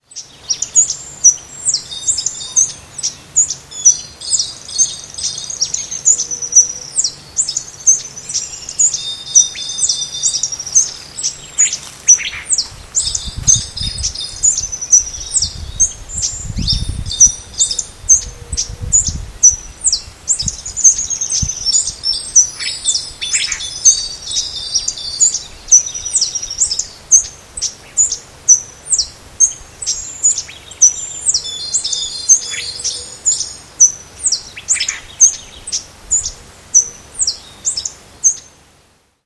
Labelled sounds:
Grey-throated Warbling Finch (Microspingus cabanisi)
- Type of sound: song
- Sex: male
- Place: Parque do Caracol, Canela, Rio Grande do Sul, state, Brazil
- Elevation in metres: 700
- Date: 2013-10-30 09:00
- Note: Male singing after playback perched on high tree, near the river